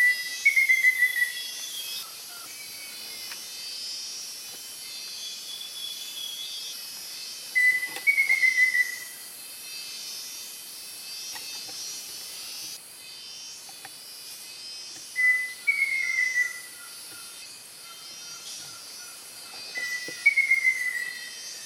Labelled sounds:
Black-faced Antthrush (Formicarius analis)
- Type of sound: song